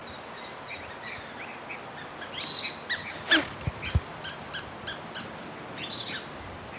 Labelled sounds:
Brazilian Ruby (Clytolaema rubricauda)
- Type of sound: call
- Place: Algulhas Negras road, Rio de Janeiro, Brazil
- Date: 2004-07-30 17:00
- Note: ID certainty 100%. (Archiv. tape 328 side A track 33 seq. B)